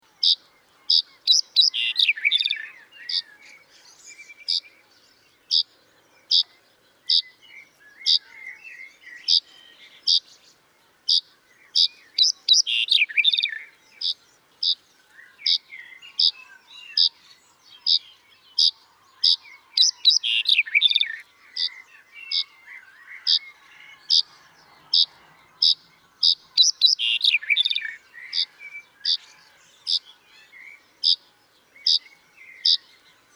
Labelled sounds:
Black-headed Bunting (Emberiza melanocephala)
- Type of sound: song
- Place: Lesbos Prefecture (near Petra), North Aegean, Egeo, Greece
- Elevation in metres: 10
- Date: 2014-05-10 05:30